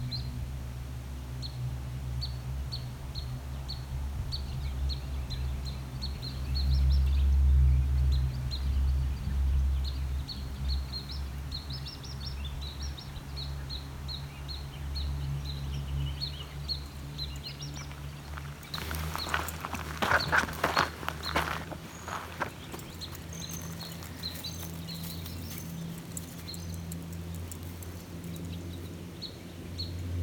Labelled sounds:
Pygmy Nuthatch (Sitta pygmaea)
- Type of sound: call